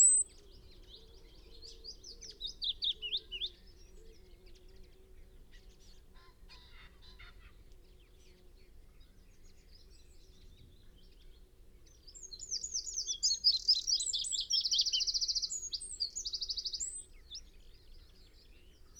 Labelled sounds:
Willow Warbler (Phylloscopus trochilus)
- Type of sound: song
- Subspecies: trochilus
- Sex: male
- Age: adult
- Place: Ryedale District, (near West Lutton), North Yorkshire, England, United Kingdom
- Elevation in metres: 100
- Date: 2020-04-11 07:31
- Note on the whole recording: Willow warbler song ... call ... dpa 4060s in parabolic to MixPre3 ... not filtered ... background noise